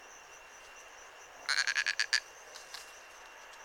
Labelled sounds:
Snail Kite (Rostrhamus sociabilis)
- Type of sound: flight call
- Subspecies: major
- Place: Minatitlán, Veracruz, Mexico
- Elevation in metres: 10
- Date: 2021-01-19 10:30